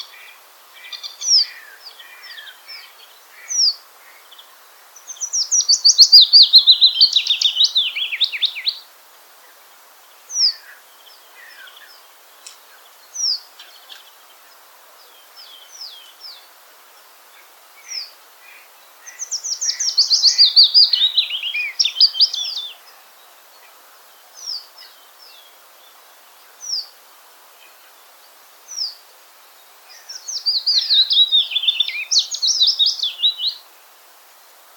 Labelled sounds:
Willow Warbler (Phylloscopus trochilus)
- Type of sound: song